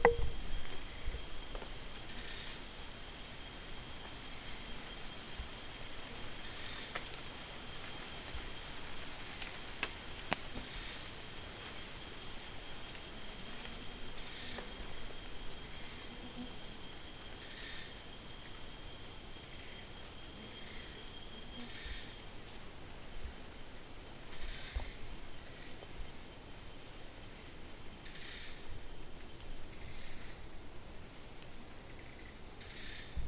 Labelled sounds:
Paradise Tanager (Tangara chilensis)
- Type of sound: song
- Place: Bella Vista, Orito, Putumayo, Colombia
- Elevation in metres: 650
- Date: 2012-09-16